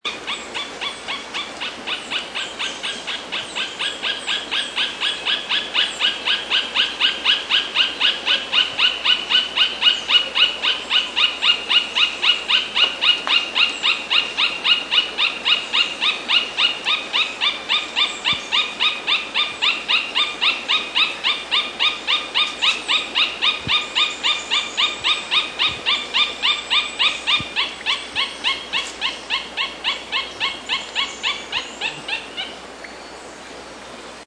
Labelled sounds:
Plain-winged Woodcreeper (Dendrocincla turdina)
- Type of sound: song
- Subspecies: taunayi
- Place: Engenho Cachoeira Linda, Barreiros, Pernambuco, Brazil
- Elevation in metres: 80
- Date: 2006-12-13 07:30